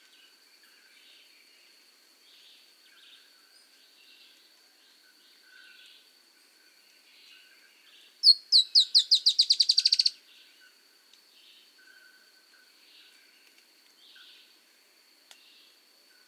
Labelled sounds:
Dusky-tailed Antbird (Drymophila malura)
- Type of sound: song